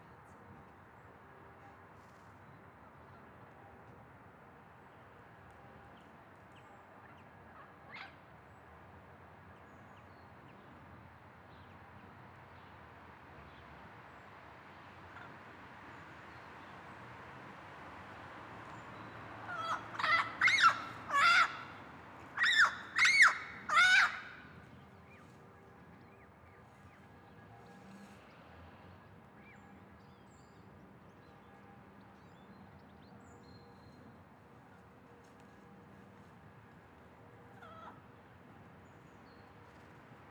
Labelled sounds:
Yellow-headed Amazon (Amazona oratrix)
- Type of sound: call